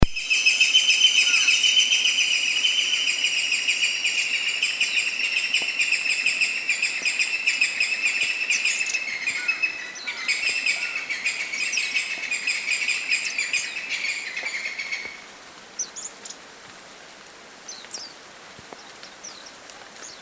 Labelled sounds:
Okinawa Rail (Hypotaenidia okinawae)
- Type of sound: call
- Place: Kunigami, Okinawa Prefecture, Japan
- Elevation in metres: 120
- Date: 2013-03-20 18:00